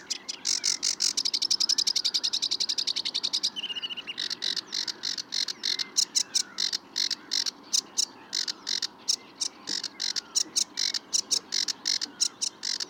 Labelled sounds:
Sedge Warbler (Acrocephalus schoenobaenus)
- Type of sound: song